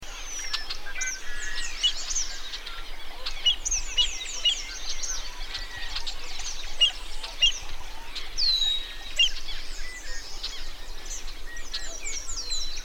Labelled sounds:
American Avocet (Recurvirostra americana)
- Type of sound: km south of Fishing Lake, SK call, calls in flight
- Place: Canada
- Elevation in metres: 3
- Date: 2013-05-28 06:12